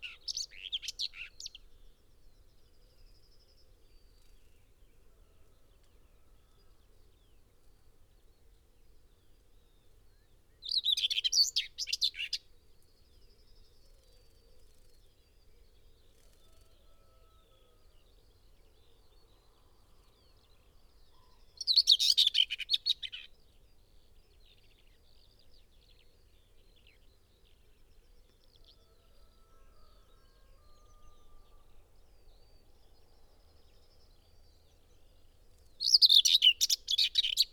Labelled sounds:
Common Whitethroat (Curruca communis)
- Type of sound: song